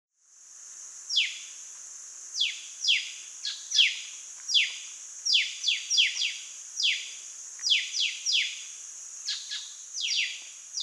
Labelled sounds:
Andaman Drongo (Dicrurus andamanensis)
- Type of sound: call
- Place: Mount Harriet NP, South Andaman County, Andaman and Nicobar Islands, India
- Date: 2017-04-23 9:30